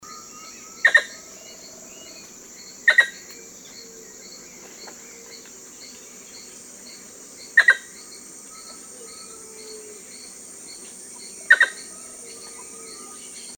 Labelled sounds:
Plush-crested Jay (Cyanocorax chrysops)
- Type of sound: call
- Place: Miranda, MS. Refúgio da Ilha, Brazil
- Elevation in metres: 110
- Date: 2013-10-10 16:20
- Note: riverine vegetation in cerrado